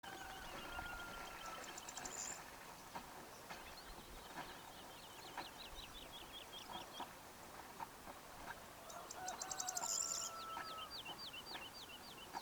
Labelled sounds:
Corn Bunting (Emberiza calandra)
- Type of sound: song
- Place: Büzeyir, Lerik, Ardabil Province, Azerbaijan
- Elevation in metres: 1500
- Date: 2019-04-12 07:30